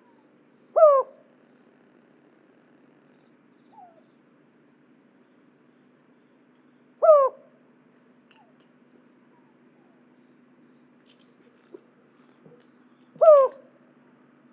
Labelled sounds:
Collared Scops Owl (Otus lettia)
- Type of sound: song